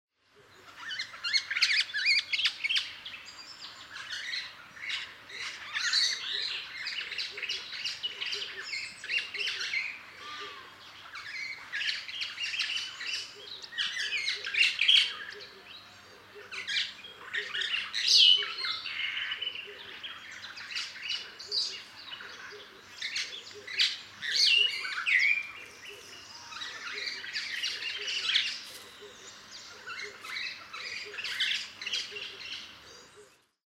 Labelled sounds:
Rüppell's Starling (Lamprotornis purpuroptera)
- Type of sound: call
- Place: Lake Awassa, Ethiopia
- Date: 2015-12-17 11:00